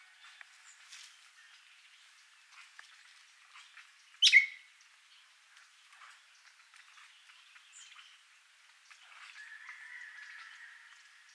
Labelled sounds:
Blue Mockingbird (Melanotis caerulescens)
- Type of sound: call
- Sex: male, uncertain
- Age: adult
- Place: Buenavista de Cuéllar, Buenavista de Cuéllar, Guerrero, Mexico
- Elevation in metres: 1300
- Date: 2019-12-25 08:30
- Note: tascam DR-100mk3